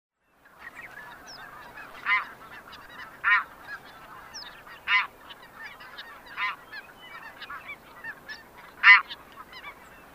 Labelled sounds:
Snow Goose (Anser caerulescens)
- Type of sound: flight call
- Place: Vendel Road, Salton Sea NWR, Brawley, Imperial County, California, United States
- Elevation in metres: -70
- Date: 2018-01-19 11:25
- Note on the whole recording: in flight over geese flock on field